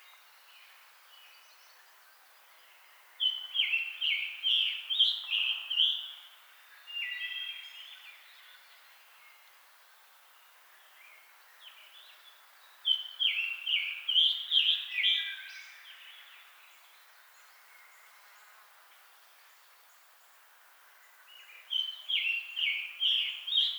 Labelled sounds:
Scarlet Tanager (Piranga olivacea)
- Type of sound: song
- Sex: male
- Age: adult
- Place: Mike Long's Woods Road, Page County, Virginia, United States
- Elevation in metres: 280
- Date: 2023-05-10 12:53